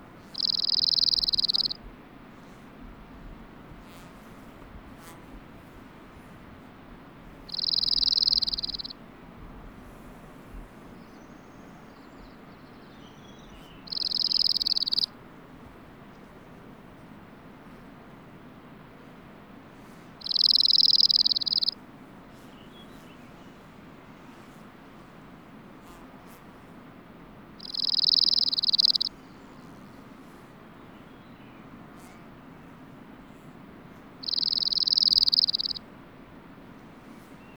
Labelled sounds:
Cirl Bunting (Emberiza cirlus)
- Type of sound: song